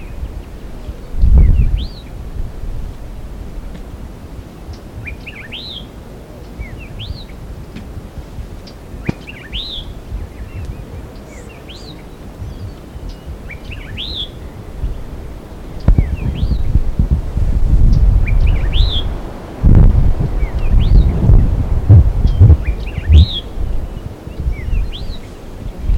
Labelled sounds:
White-eyed Vireo (Vireo griseus)
- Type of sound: song